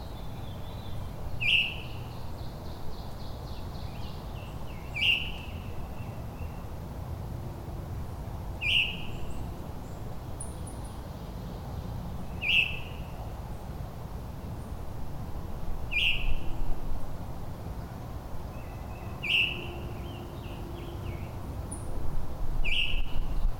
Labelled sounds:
Veery (Catharus fuscescens)